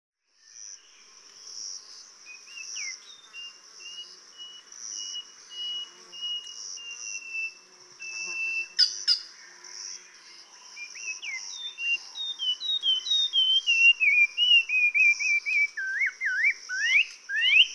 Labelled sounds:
Grey-winged Robin-Chat (Cossypha polioptera)
- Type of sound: song
- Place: Nyachisala Forest, Kakoma, Mwinilunga, Northwestern Province, Zambia
- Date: 2019-09-17 17:30